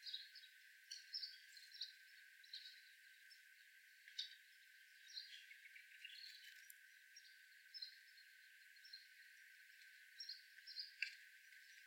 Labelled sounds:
Eurasian Tree Sparrow (Passer montanus)
- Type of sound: song